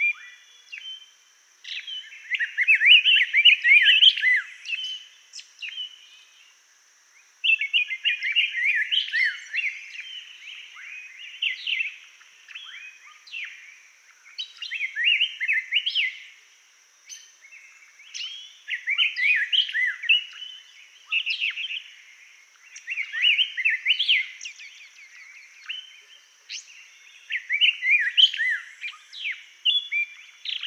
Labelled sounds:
Yellow Grosbeak (Pheucticus chrysopeplus)
- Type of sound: song